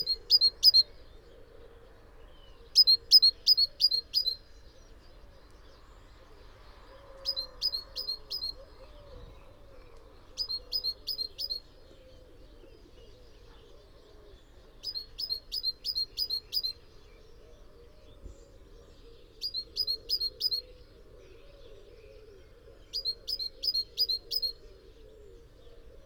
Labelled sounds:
Great Tit (Parus major)
- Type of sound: call
- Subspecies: newtoni
- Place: Ryedale District, (near Helperthorpe), North Yorkshire, England, United Kingdom
- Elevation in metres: 80
- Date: 2019-02-16 06:26
- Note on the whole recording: Great tit call ... not filtered ... parabolic ... background noise ... call change 4:48 ... bit of bucket kicking by the donkeys